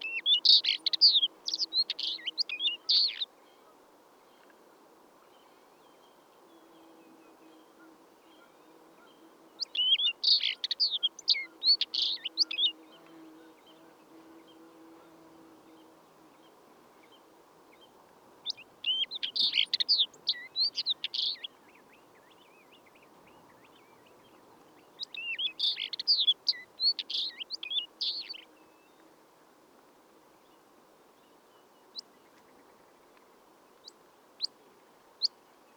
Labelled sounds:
Northern Wheatear (Oenanthe oenanthe)
- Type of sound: song